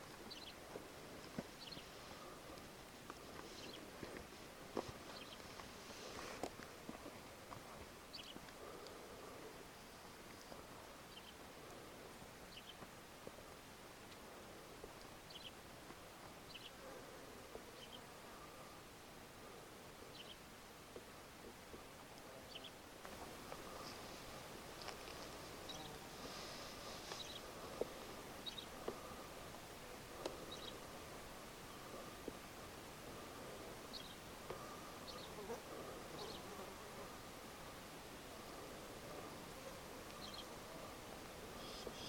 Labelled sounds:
Saxaul Sparrow (Passer ammodendri)
- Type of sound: call
- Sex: male
- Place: Sevrei, Umnugovi, Mongolia
- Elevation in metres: 1400
- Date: 2017-06-12 08:30
- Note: Calling near nest in the Saxaul woodland along the edge of the dunes near the river